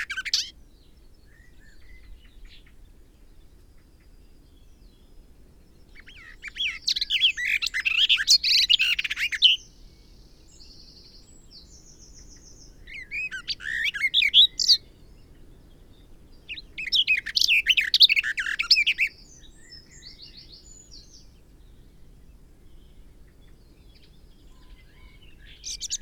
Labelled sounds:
Garden Warbler (Sylvia borin)
- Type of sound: song